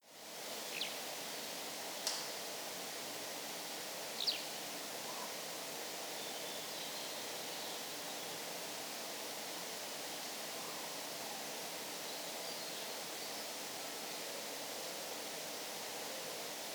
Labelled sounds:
Eurasian Skylark (Alauda arvensis)
- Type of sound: nocturnal flight call
- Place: Cordes-sur-Ciel, Tarn, Occitanie, France
- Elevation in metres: 280
- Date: 2021-03-08 03:15
- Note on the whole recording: High-pass filtered (1000Hz, 12dB). d100 + pro mini parabolic